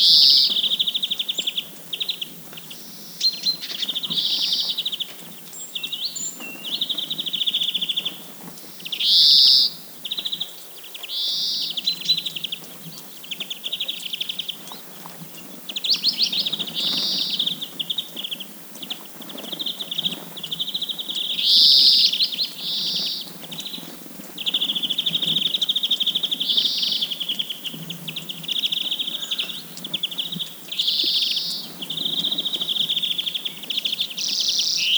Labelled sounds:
European Greenfinch (Chloris chloris)